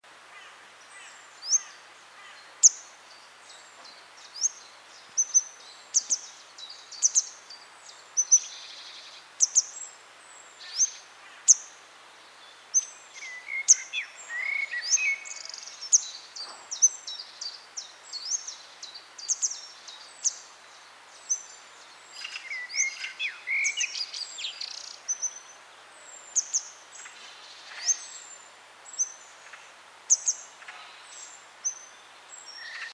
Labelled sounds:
Grey Wagtail (Motacilla cinerea)
- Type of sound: alarm call
- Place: "Bürgerbusch" Forest north of Highway, Germany
- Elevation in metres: 100
- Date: 2021-06-08 10:33